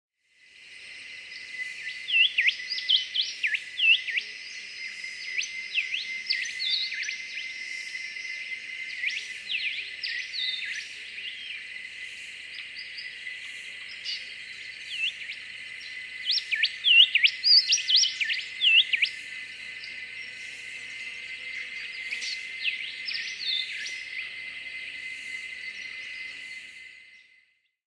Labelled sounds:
Rufous Whistler (Pachycephala rufiventris)
- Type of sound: song
- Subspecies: pallida
- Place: Wetherby Rd, Mareeba Shire, Queensland, Australia
- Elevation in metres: 400
- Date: 2020-01-16 09:00